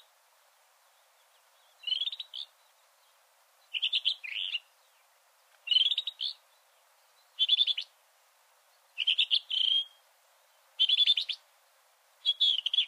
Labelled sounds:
Rufous-tailed Scrub Robin (Cercotrichas galactotes)